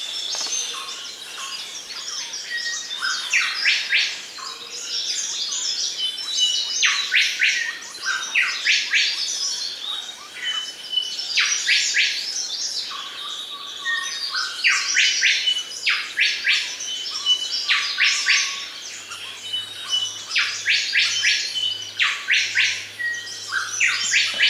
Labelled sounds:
Hooded Whistler (Pachycephala implicata)
- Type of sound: song